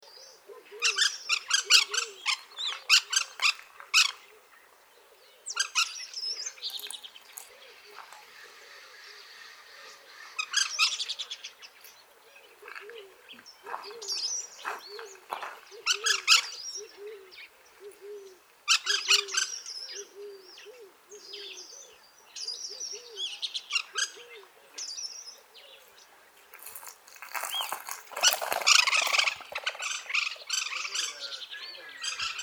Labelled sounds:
Eastern Grey Woodpecker (Dendropicos spodocephalus)
- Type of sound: call
- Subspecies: spodocephalus
- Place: Simbo Beach Resort, Lake Langano, Oromia, Ethiopia
- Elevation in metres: 1600
- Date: 2015-12-24